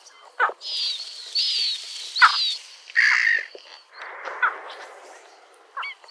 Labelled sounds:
Squacco Heron (Ardeola ralloides)
- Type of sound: flight call
- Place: Vauvert, Gard, Occitanie, France
- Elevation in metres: 0
- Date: 2017-07-22 06:30